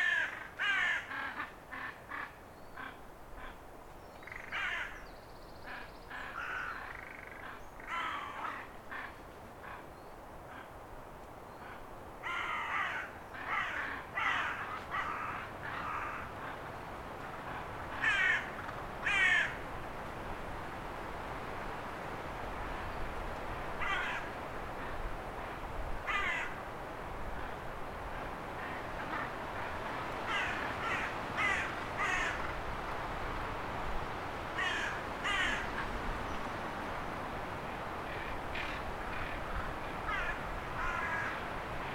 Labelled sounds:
Hooded Crow (Corvus cornix)